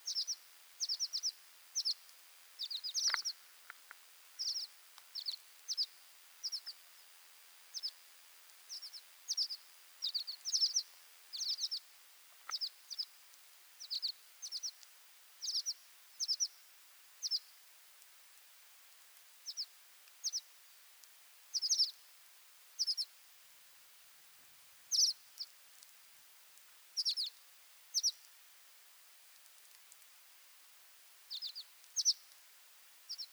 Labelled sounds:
Violet-green Swallow (Tachycineta thalassina)
- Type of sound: call